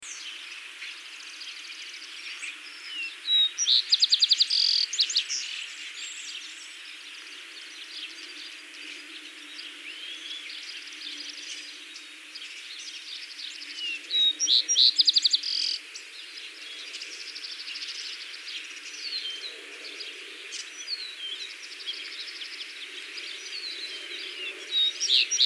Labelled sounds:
Vesper Sparrow (Pooecetes gramineus)
- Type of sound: song
- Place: Orland Grassland, Cook County, Illinois, United States
- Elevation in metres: 220
- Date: 2017-03-27 08:39